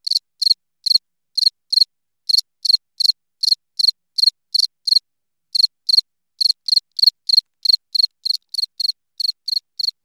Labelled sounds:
Two-spotted Cricket (Gryllus bimaculatus)
- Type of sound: calling song
- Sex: male
- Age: adult
- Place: from pet shop, Netherlands
- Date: 1993-02-05
- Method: studio recording
- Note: roepen, hard, via mengpaneel, 19,5°C